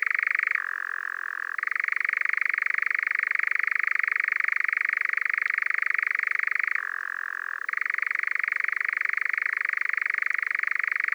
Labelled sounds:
European Nightjar (Caprimulgus europaeus)
- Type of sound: song